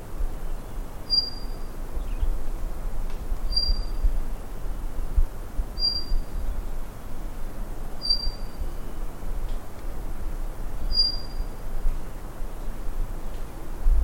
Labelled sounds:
Black-collared Jay (Cyanolyca armillata)
- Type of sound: call